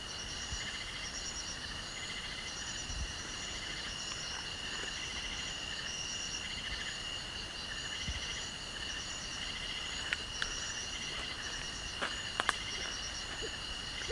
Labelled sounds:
Mottled Owl (Strix virgata)
- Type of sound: song